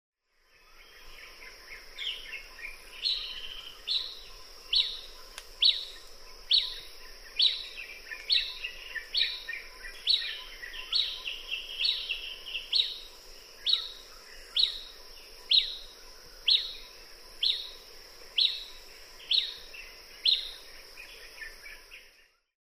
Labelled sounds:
Least Honeyguide (Indicator exilis)
- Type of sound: song
- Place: Buhoma, Bwindi Impenetrable Forest, Uganda
- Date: 2022-06-25 11:00